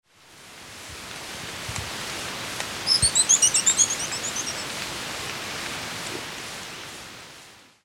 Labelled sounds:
Amazilia Hummingbird (Amazilis amazilia)
- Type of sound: call
- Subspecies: dumerilii
- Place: El Oro: Carcabon, Arenillas Ecological Reserve, Ecuador
- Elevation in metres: 20
- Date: 2002-08-03 8:20